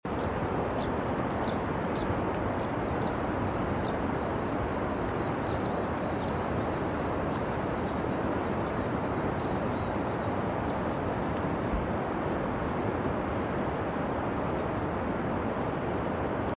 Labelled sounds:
Papuan Sittella (Daphoenositta papuensis)
- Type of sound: call
- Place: Arfak Mountains, Vogelkop, Papua, Indonesia
- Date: 2002-06-24 11:00